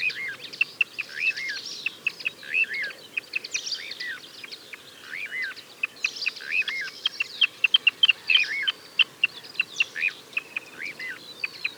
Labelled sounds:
Little Ringed Plover (Charadrius dubius)
- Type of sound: call